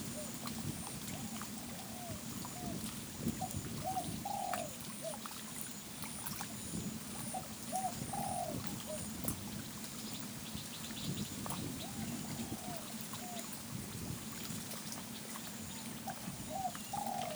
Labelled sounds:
Spotted Dove (Spilopelia chinensis)
- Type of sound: song